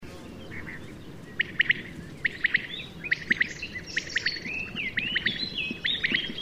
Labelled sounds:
Common Quail (Coturnix coturnix)
- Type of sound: song
- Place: Les Coromines, Anoia, Catalunya, Spain
- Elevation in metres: 500
- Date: 2011-05-16 13:30